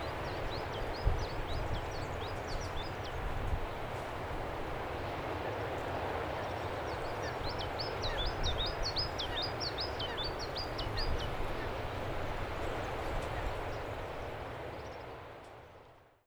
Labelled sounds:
Common Chiffchaff (Phylloscopus collybita)
- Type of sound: song